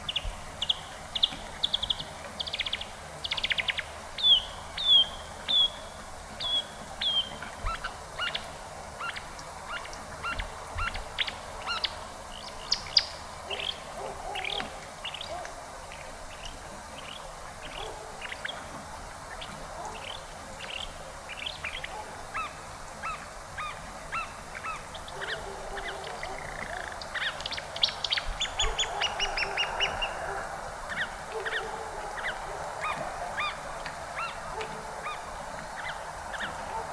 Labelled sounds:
Marsh Warbler (Acrocephalus palustris)
- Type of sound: song